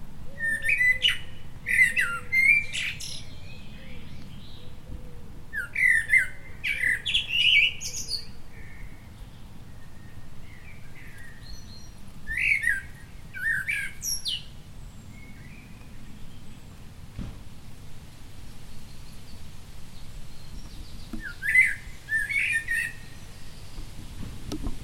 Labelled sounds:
Common Blackbird (Turdus merula)
- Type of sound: song